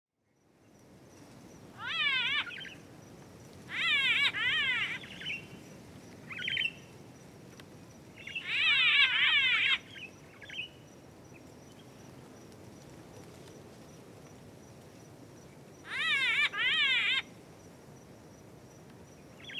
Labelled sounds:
Greater Blue-eared Starling (Lamprotornis chalybaeus)
- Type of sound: call
- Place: Manyeleti Game Reserve, South Africa
- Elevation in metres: 360
- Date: 2023-08-30 07:30